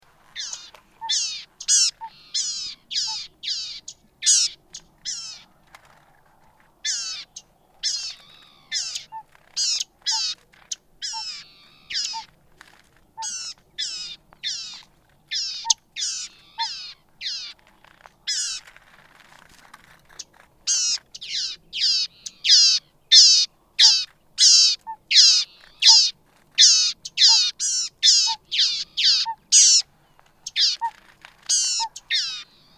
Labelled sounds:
Blue-grey Gnatcatcher (Polioptila caerulea)
- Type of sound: call
- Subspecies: obscura
- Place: Tommy's Draw, Rio Blanco Co., Colorado, United States
- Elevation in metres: 2050
- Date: 2012-05-13 09:35
- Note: calls from a pair of birds mobbing a Northern Pygmy-Owl in a large juniper on the top of a rimrock mesa